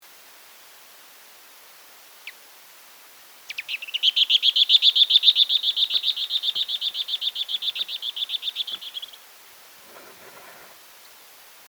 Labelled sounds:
Rufous-banded Miner (Geositta rufipennis)
- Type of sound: song
- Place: Meseta Lago Buenos Aires, Santa Cruz, Argentina
- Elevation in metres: 1400
- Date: 2018-02-22 19:00
- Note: From about 30ft away in a small canyon on the edge of the plateau. Same individual as XC415908